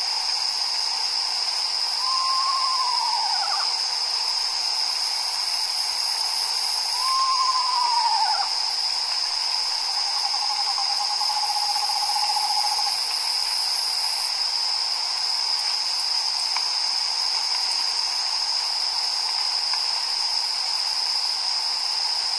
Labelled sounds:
Eastern Screech Owl (Megascops asio)
- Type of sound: song